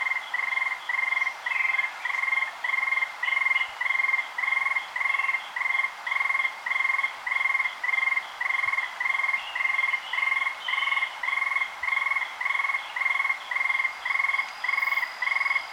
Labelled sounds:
Tatama Tapaculo (Scytalopus alvarezlopezi)
- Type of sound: song